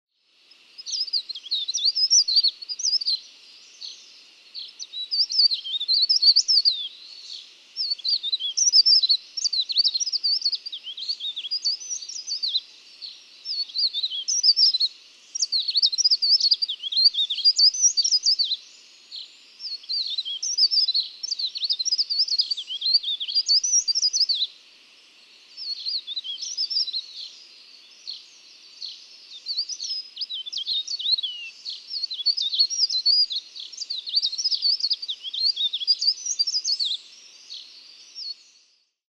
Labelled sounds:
Black-capped White-eye (Zosterops atricapilla)
- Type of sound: call, song
- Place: Mount Kinabalu lower slopes, Sabah, Borneo, Malaysia
- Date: 2017-02-05 14:00
- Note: Or is there a singing Mountain-leaf-warbler mixed in?